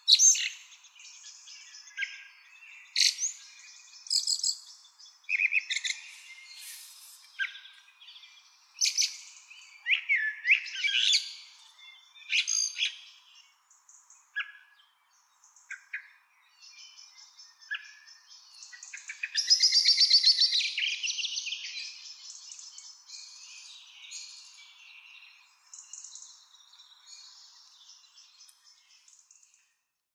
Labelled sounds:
Common Blackbird (Turdus merula)